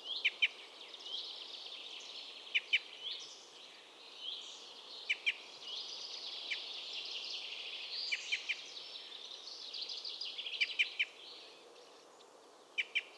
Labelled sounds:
Red Crossbill (Loxia curvirostra)